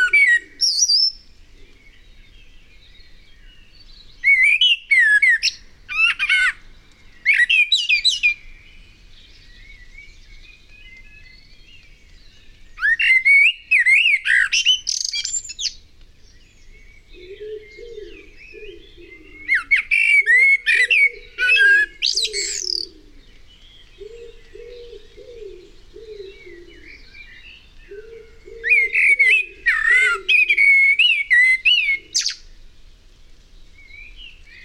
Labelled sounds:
Common Blackbird (Turdus merula)
- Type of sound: song